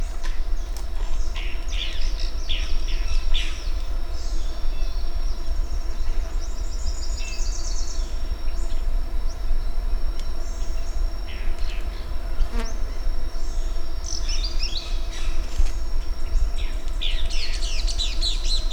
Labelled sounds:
Three-striped Flycatcher (Conopias trivirgatus)
- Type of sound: song
- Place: Macarani, Bahia, Brazil
- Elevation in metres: 320
- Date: 2016-10-01 10:00